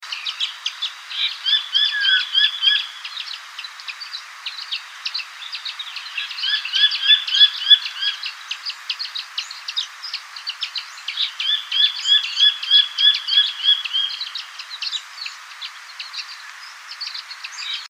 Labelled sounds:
Black Sittella (Daphoenositta miranda)
- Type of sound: call
- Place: Baliem Valley, Indonesia
- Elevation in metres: 3400
- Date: 2009-07-26